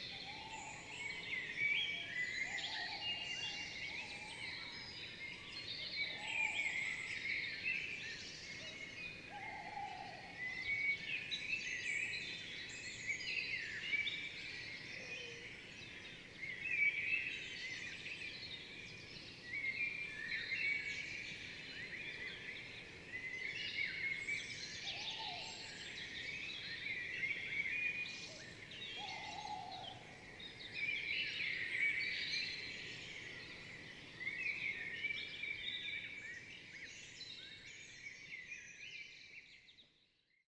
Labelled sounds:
Common Blackbird (Turdus merula)
- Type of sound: song